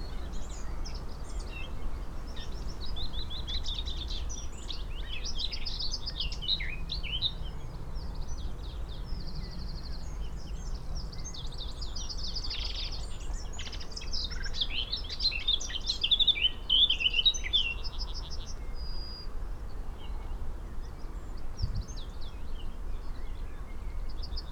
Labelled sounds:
Eurasian Blackcap (Sylvia atricapilla)
- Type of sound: song